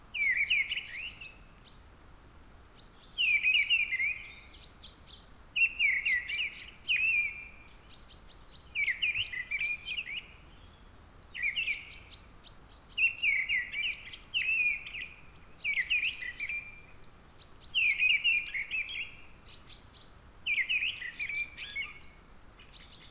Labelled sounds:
Mistle Thrush (Turdus viscivorus)
- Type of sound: song
- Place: Arrondissement de Poitiers (near Vouillé), Vienne, Nouvelle-Aquitaine, France
- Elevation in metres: 140
- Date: 2021-03-01 16:30